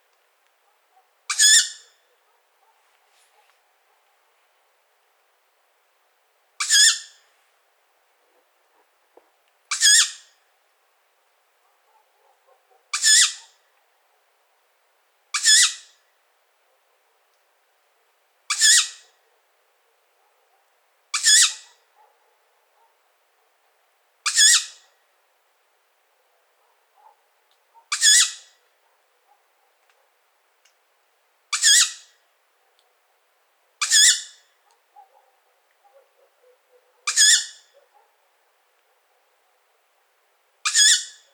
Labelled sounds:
Tawny Owl (Strix aluco)
- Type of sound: begging call